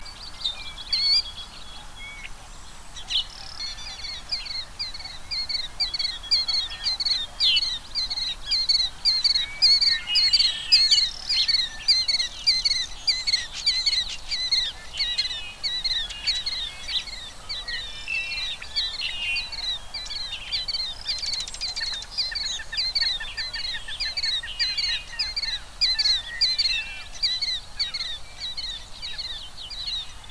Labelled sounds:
Killdeer (Charadrius vociferus)
- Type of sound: call
- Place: Almoloya marshes, México, Mexico
- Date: 2003-04-19 09:00
- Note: ID certainty 100%. (Archiv. tape 169 side B track 29 seq. A)